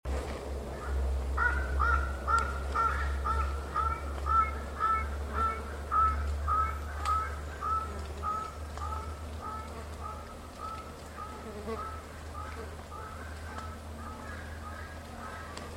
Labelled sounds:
Bismarck Crow (Corvus insularis)
- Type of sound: call, flight call
- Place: Walindi, West New Britain Province, Papua New Guinea
- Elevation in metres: 20
- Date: 2014-08-03 10:30